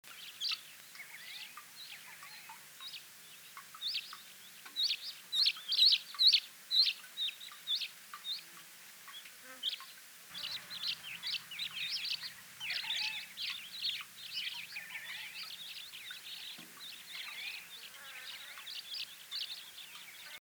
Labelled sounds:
Grey-backed Sparrow-Lark (Eremopterix verticalis)
- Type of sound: call
- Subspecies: damarensis
- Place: Koa Dunes (near Aggeneys), Namakwa, Northern Cape, South Africa
- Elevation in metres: 850
- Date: 2019-10-25 08:33